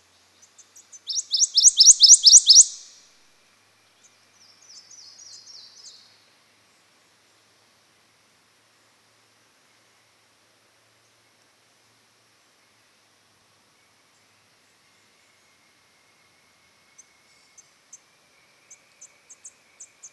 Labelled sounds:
Prothonotary Warbler (Protonotaria citrea)